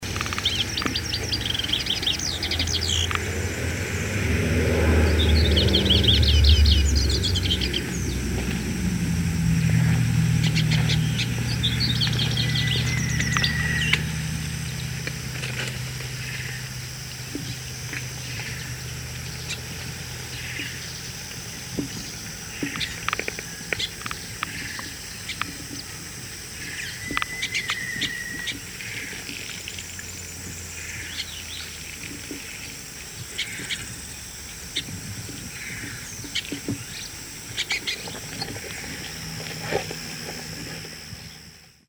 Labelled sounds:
Yellow-bellied Siskin (Spinus xanthogastrus)
- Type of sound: song
- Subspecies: xanthogastrus
- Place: Pichincha: W Los Bancos: entrance road to San José and Puerto Rico, Ecuador
- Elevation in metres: 925
- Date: 1995-08-29 09:30